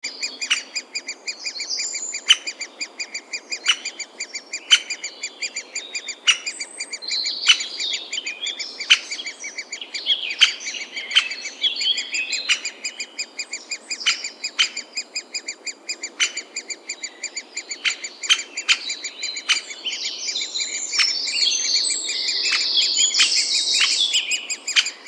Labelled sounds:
Great Spotted Woodpecker (Dendrocopos major)
- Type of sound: call
- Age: adult, nestling
- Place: Augsburg, Siebenbrunner Strasse, Germany
- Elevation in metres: 491
- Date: 2012-05-17